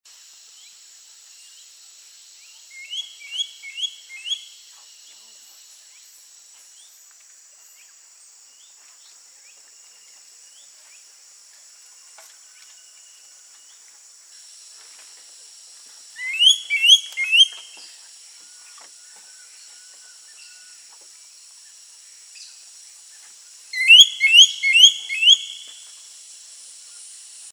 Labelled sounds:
Grey-bellied Hawk (Accipiter poliogaster)
- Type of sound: call
- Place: ACTS, Loreto, Peru
- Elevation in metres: 110
- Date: 2013-12-28 09:00
- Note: Response to playback (of XC121768) from a bird (female? Same as in XC163383) that started on a perch on a bare snag several hundred meters away from the canopy platform, but flew into the platform tree, vocalized, then spooked because of our presence, and backed off to a tree about 50m away, returning to our tree at 1:43, then flying out. Perched >20m up. Appeared to have a full crop